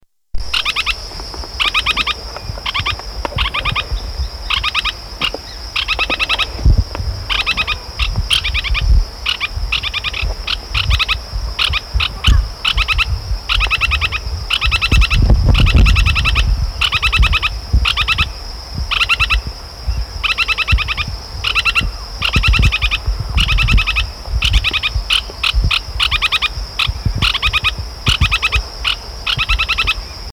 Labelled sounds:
Cinereous-breasted Spinetail (Synallaxis hypospodia)
- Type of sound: call, song
- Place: Pampas del Heath, Madre de Dios, Peru
- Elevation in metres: 230
- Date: 2004-07-12